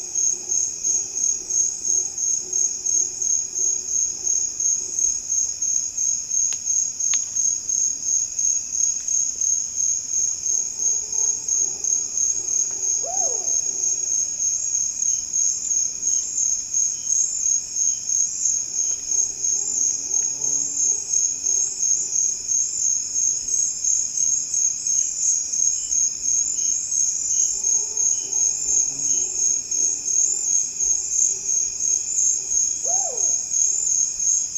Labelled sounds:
Black-and-white Owl (Strix nigrolineata)
- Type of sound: call